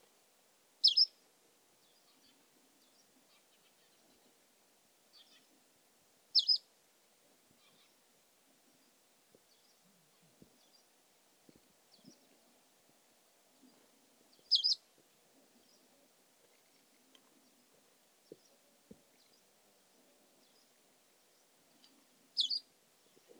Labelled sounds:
Hume's Leaf Warbler (Phylloscopus humei)
- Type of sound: call
- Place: Mankhan, Khovd, Mongolia
- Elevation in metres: 1300
- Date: 2018-09-23 07:00